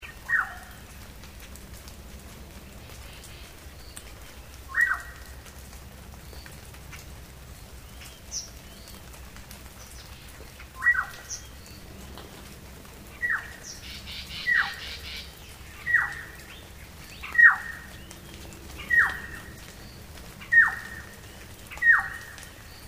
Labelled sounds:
Black-headed Oriole (Oriolus larvatus)
- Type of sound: call
- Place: Hoedspruit, South Africa
- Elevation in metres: 512
- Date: 2008-12-13 06:10